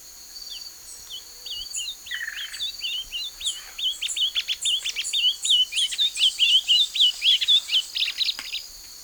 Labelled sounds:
Grey Seedeater (Sporophila intermedia)
- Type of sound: song
- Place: Rio Napo river island (near Nuevo Rocafuerte), Orellana, Ecuador
- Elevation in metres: 180
- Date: 2023-08-09 06:30